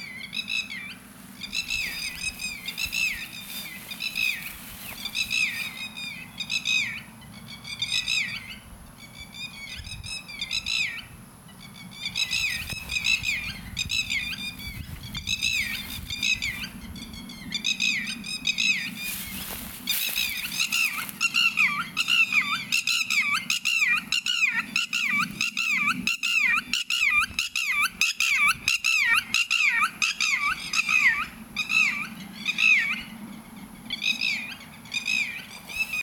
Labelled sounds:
Red-wattled Lapwing (Vanellus indicus)
- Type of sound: call